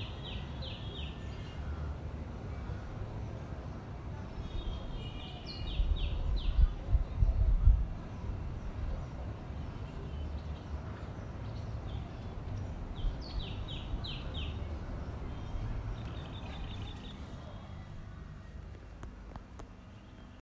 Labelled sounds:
Splendid Sunbird (Cinnyris coccinigastrus)
- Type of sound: song